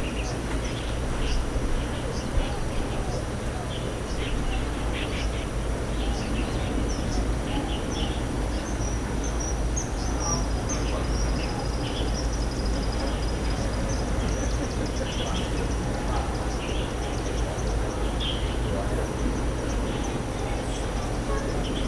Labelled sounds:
Arctic Warbler (Phylloscopus borealis)
- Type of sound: call